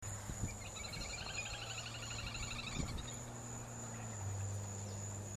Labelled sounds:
Little Grebe (Tachybaptus ruficollis)
- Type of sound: song
- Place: Ludo (Quinta do Lago near Almancil), Loulé, Faro, Portugal
- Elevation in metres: 0
- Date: 2019-08-20 13:46